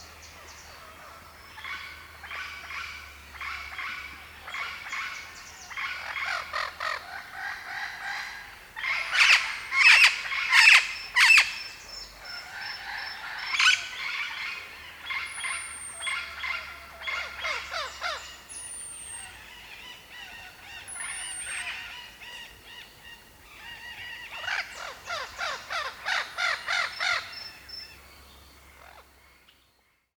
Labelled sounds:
Orange-winged Amazon (Amazona amazonica)
- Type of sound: song